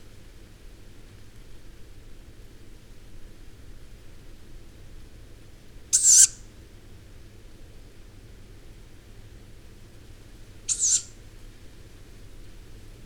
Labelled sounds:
Tawny Owl (Strix aluco)
- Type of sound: call